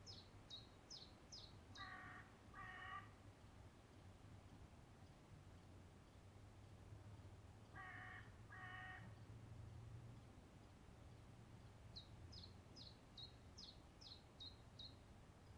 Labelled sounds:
Carrion Crow (Corvus corone)
- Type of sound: call